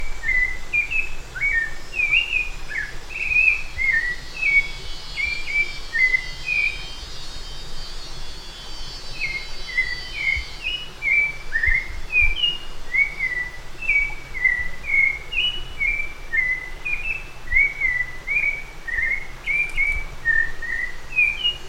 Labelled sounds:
Hauxwell's Thrush (Turdus hauxwelli)
- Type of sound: song
- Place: Ipiranga do Norte, Mato Grosso. Rio verde, Brazil
- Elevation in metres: 340
- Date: 2021-10-10 06:30